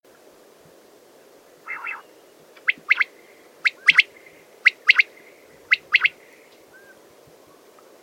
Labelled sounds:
Common Quail (Coturnix coturnix)
- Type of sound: song
- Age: adult
- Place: Skjellbreid, Lierne, Trøndelag, Norway
- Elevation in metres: 360
- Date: 2020-07-04 23:15